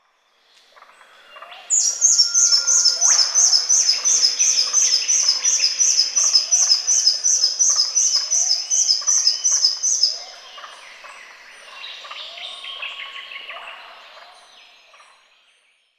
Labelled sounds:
Large-billed Scrubwren (Sericornis magnirostra)
- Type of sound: song
- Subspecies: magnirostra
- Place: Whian Whian, New South Wales, Australia
- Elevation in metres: 440
- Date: 2015-10-17 08:00